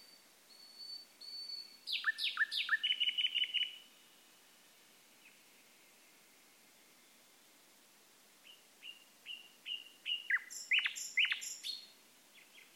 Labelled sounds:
Common Nightingale (Luscinia megarhynchos)
- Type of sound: song